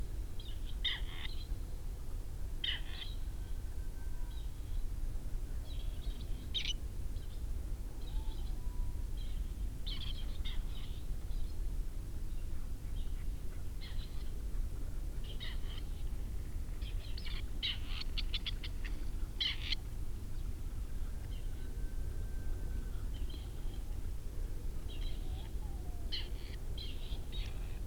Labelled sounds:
Grey Partridge (Perdix perdix)
- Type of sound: call, flight call
- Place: Ryedale District (near Helperthorpe), North Yorkshire, England, United Kingdom
- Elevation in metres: 80
- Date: 2012-01-08 07:08
- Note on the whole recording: Grey partridge calls ... not filtered ... parabolic